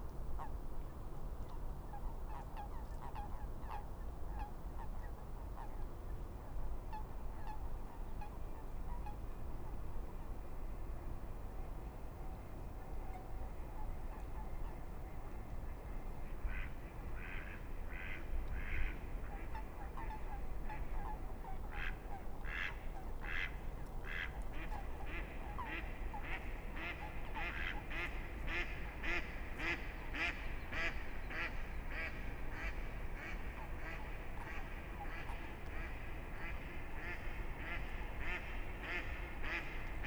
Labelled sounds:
Mallard (Anas platyrhynchos)
- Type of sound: call, flight call, nocturnal flight call
- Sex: female, male
- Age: adult
- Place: Turbastall, Schlins, Walgau, Vorarlberg, Austria
- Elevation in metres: 550
- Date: 2024-02-21 19:00
- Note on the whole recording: Turbastall